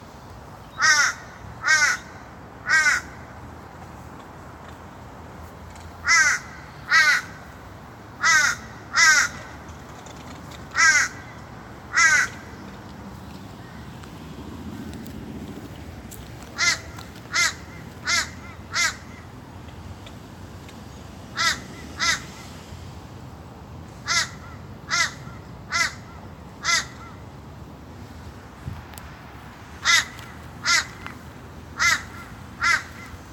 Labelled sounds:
Torresian Crow (Corvus orru)
- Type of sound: call
- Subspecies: cecilae
- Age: adult
- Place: Aspley, Brisbane City, Queensland, Australia
- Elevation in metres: 30
- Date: 2020-10-23 10:59